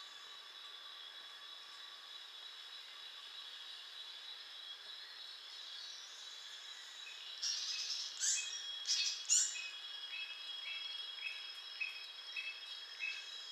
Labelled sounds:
Tschudi's Woodcreeper (Xiphorhynchus chunchotambo)
- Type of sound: call